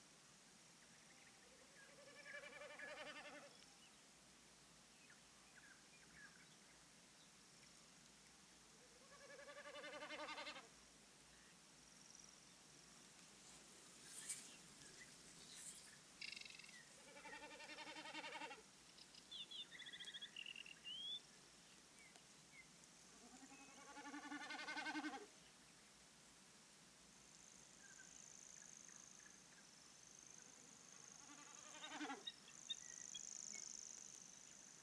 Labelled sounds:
Common Snipe (Gallinago gallinago)